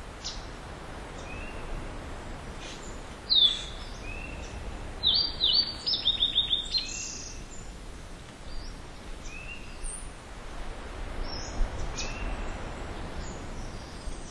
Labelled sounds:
Sooty Fox Sparrow (Passerella unalaschcensis)
- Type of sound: song